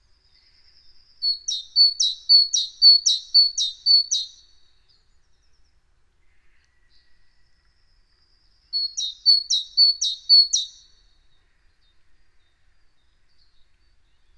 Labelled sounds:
Great Tit (Parus major)
- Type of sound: song